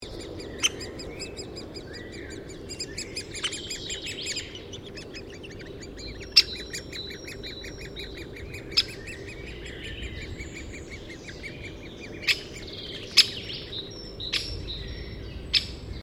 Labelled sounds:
Great Spotted Woodpecker (Dendrocopos major)
- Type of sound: call
- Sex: female
- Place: Tg. Mures, Transylvania, Romania
- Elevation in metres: 480
- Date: 2009-05-20 16:40
- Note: Call of female near nest and call of a youngs from the nest hole